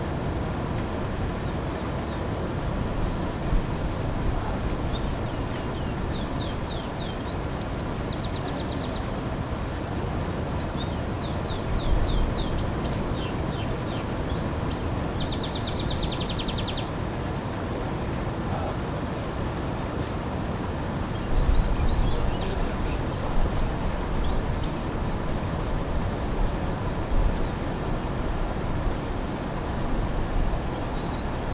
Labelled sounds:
Atlantic Canary (Serinus canaria)
- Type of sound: song